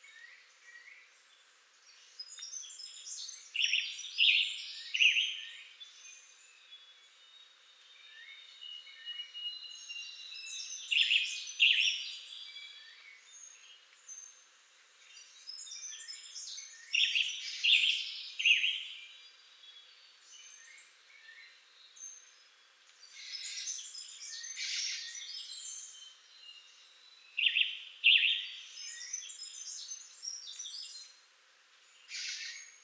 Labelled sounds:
Flame-colored Tanager (Piranga bidentata)
- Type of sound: song